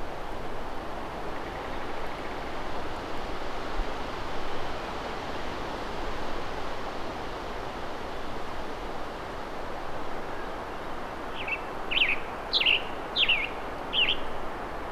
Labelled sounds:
Western Tanager (Piranga ludoviciana)
- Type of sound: song